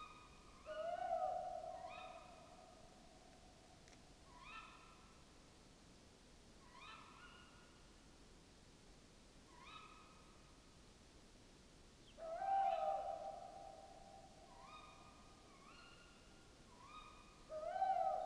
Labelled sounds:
Tawny Owl (Strix aluco)
- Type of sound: song